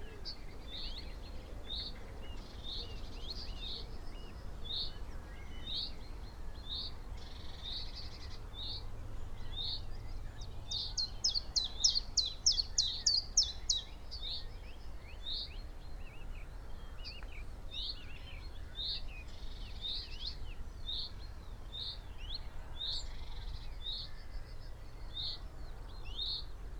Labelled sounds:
Common Chiffchaff (Phylloscopus collybita)